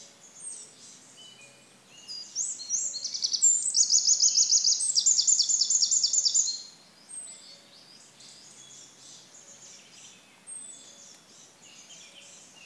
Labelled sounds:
Eurasian Wren (Troglodytes troglodytes)
- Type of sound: song